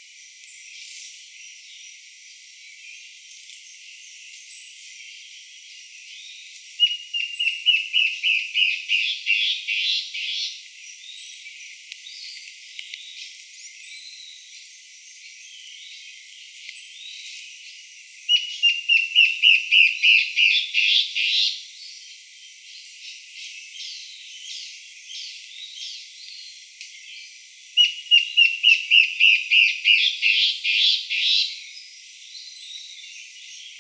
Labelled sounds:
Peruvian Warbling Antbird (Hypocnemis peruviana)
- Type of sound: song